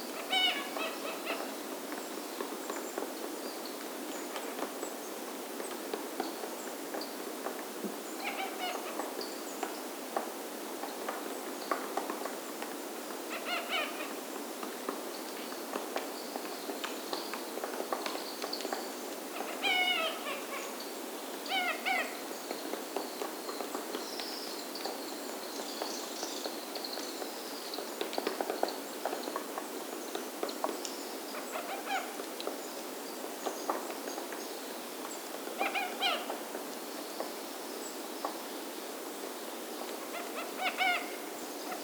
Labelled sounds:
Magellanic Woodpecker (Campephilus magellanicus)